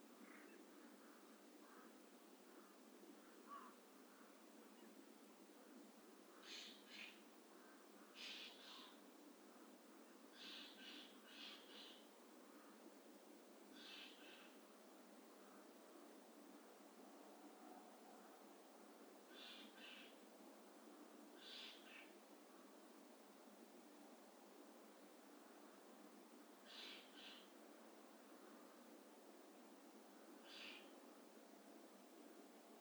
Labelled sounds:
Eurasian Jay (Garrulus glandarius)
- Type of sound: call